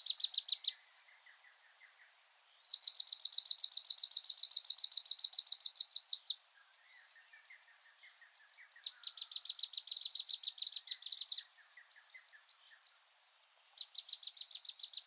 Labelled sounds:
Common Shelduck (Tadorna tadorna)
- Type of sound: call